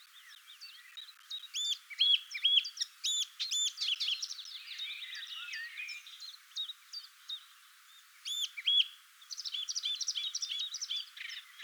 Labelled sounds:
Icterine Warbler (Hippolais icterina)
- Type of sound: song
- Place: Moerkapelle, Zuidplas, Zuid-Holland, Netherlands
- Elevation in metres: -10
- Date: 2017-05-25 11:06